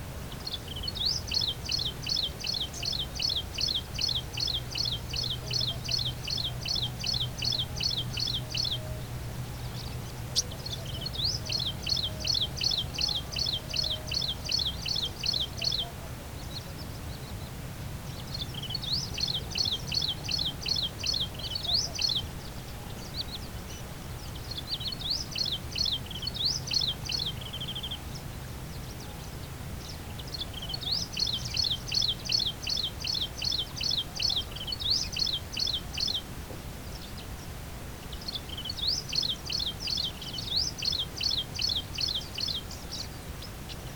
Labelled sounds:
Jungle Prinia (Prinia sylvatica)
- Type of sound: song